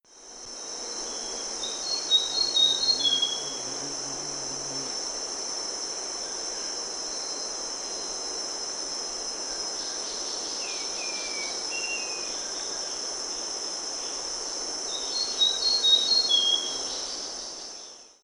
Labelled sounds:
Brown Fulvetta (Alcippe brunneicauda)
- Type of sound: song
- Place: Sarawak; Sri Aman Division, Batang Ai National Park, Lubang Baya field station, Malaysia
- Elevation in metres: 150
- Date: 2017-10-03 09:00
- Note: midstory of primary forest Field Number: SWK2017 JRS 120